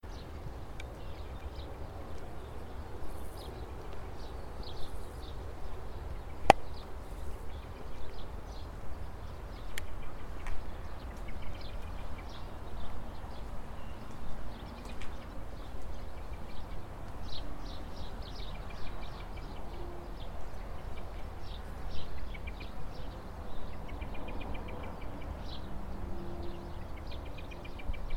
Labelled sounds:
Common Blackbird (Turdus merula)
- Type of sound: call
- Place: Tarragonès (near Cambrils), Tarragona, Catalunya, Spain
- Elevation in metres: 30
- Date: 2020-05-20 09:30